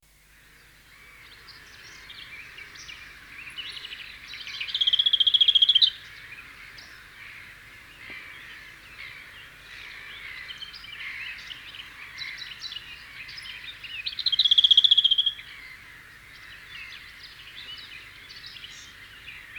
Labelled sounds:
Lesser Whitethroat (Curruca curruca)
- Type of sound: song
- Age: adult
- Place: Faaborg, Faaborg-Midtfyn Municipality, Region of Southern Denmark, Denmark
- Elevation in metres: 0
- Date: 2005-06-18 06:00